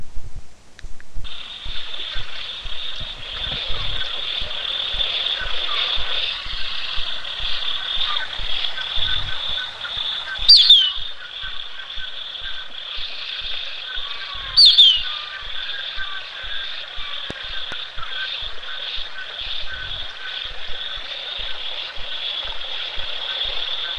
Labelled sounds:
Plumbeous Kite (Ictinia plumbea)
- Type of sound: song
- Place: Caura - Las Trincheras, Venezuela
- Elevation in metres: 50